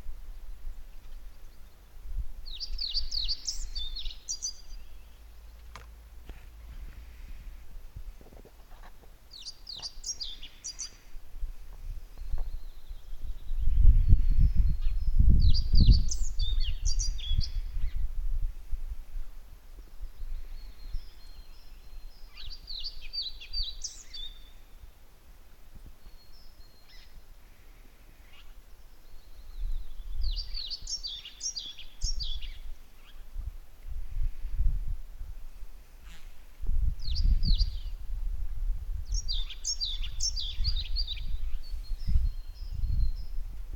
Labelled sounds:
European Pied Flycatcher (Ficedula hypoleuca)
- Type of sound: song